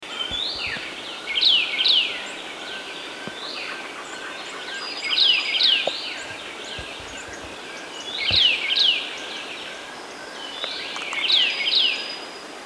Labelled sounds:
Brown Bullfinch (Pyrrhula nipalensis)
- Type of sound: song
- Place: Sitou, Nantou County, Taiwan
- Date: 2002-01-03
- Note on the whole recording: bird singing from tree top